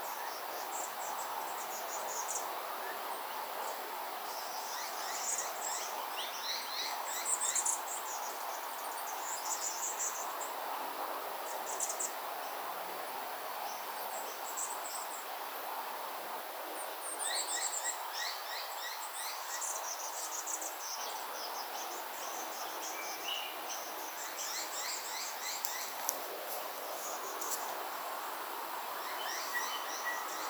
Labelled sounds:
Variegated Fairywren (Malurus lamberti)